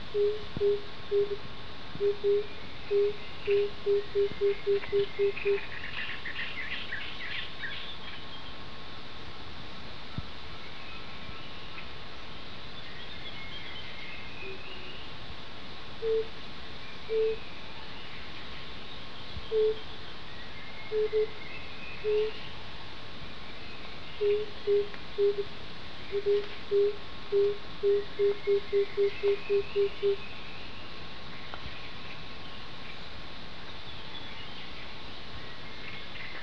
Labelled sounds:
Tambourine Dove (Turtur tympanistria)
- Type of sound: song
- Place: Nyumbanitu, Udzungwa Mts, Iringa Region, Tanzania
- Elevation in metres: 1660
- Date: 2002-12-07
- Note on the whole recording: One bird sings. Just ahead of each song sequence a faint call can be heard - possible a female 'stimulating' the first bird to sing